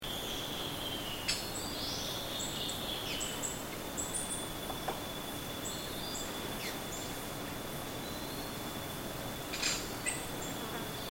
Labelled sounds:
Philippine Pygmy Woodpecker (Yungipicus maculatus)
- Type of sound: call
- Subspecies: menagei
- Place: Negros; Mt. Canlaon, Philippines
- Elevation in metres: 850
- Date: 2010-04-29
- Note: Previously published on AVoCet as AV10671. Certainty: 100%. ID determined by: not specifically indicated; recordist normally sees birds recorded and indicates if any question; distinctive in area. GPS: estimate from Google Earth